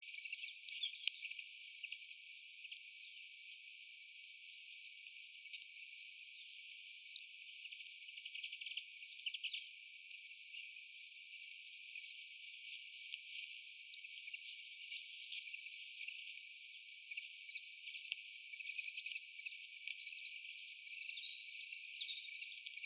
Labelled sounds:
Common Linnet (Linaria cannabina)
- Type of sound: call, flight call
- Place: Cheboksary, gorod Cheboksary, Республика Чувашская - Чувашия, Russian Federation
- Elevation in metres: 190
- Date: 2014-08-05 09:00